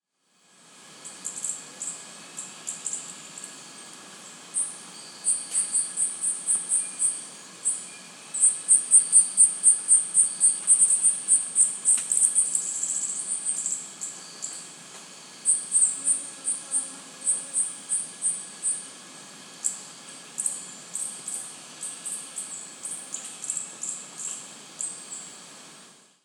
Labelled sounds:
Yellow-sided Flowerpecker (Dicaeum aureolimbatum)
- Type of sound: call
- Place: Sulawesi: Tangkoko lowlands, Indonesia
- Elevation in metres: 30
- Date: 2018-05-03 10:00